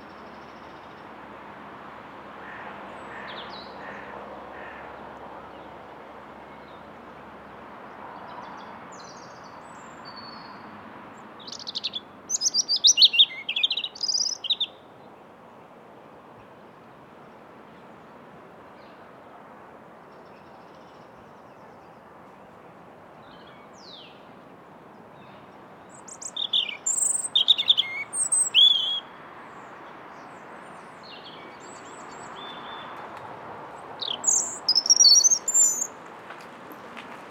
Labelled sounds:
European Robin (Erithacus rubecula)
- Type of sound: song